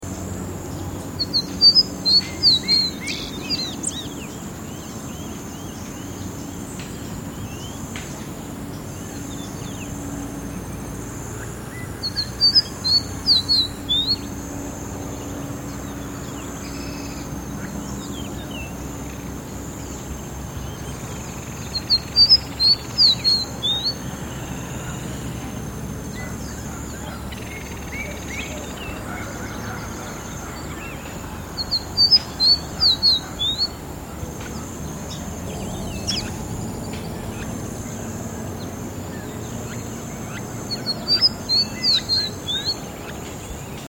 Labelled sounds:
Ruddy-breasted Seedeater (Sporophila minuta)
- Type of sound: song
- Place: Aguadulce, Cocle Province, Panama
- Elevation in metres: 50
- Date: 2007-06-12 10:00